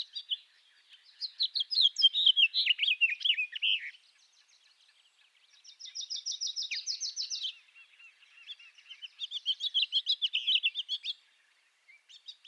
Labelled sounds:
House Finch (Haemorhous mexicanus)